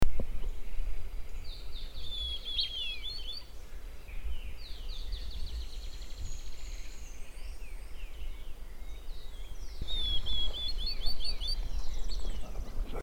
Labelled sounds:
Chestnut-crowned Becard (Pachyramphus castaneus)
- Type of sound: song
- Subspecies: castaneus
- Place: Forestal Belga (Cruce Caballero), San Pedro, Misiones, Argentina
- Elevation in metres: 420
- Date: 2019-10-23 10:00
- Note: BLL539-11 "AVES ARGENTINAS/AOP Inventario Fauna"